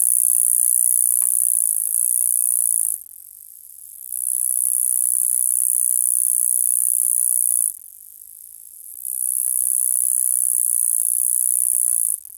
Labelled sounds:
Heath Bushcricket (Gampsocleis glabra)
- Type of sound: calling song